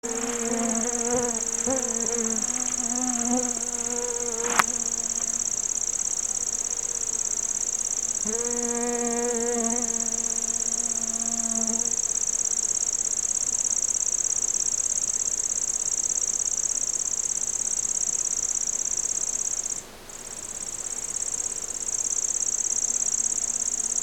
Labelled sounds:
Lanceolated Warbler (Locustella lanceolata)
- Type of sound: song
- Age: adult
- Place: Khonuu, Momskiy Natsional'nyy Ulus, Respublika Sakha (Yakutiya), Russian Federation
- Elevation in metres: 190
- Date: 2018-07-15 03:00